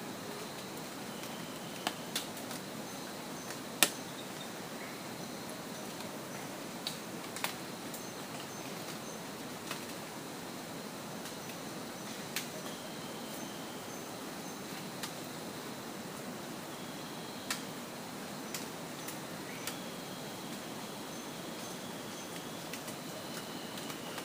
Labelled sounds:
Black Tinamou (Tinamus osgoodi)
- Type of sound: song